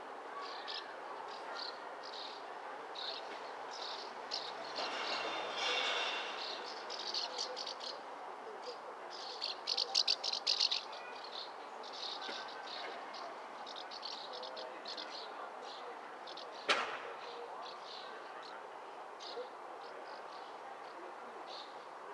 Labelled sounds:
Common House Martin (Delichon urbicum)
- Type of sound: flight call